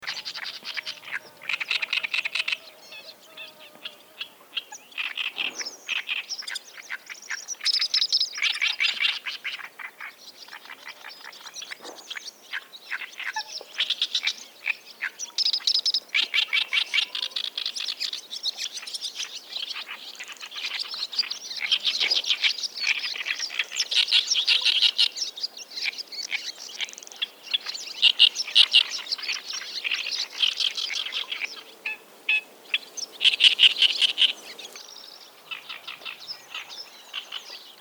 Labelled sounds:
Oriental Reed Warbler (Acrocephalus orientalis)
- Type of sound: song
- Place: Bayan Nuur, Mongolia
- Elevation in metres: 950
- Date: 2017-06-03 13:35